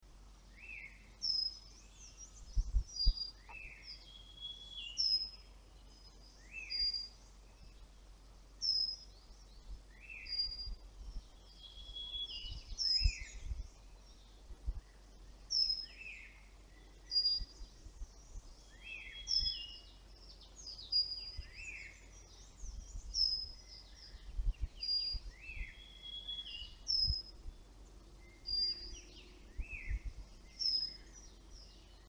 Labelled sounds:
Pygmy Cupwing (Pnoepyga pusilla)
- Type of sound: song
- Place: Loleygaon, West Bengal, India
- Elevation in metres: 1700
- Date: 2018-04-15 06:28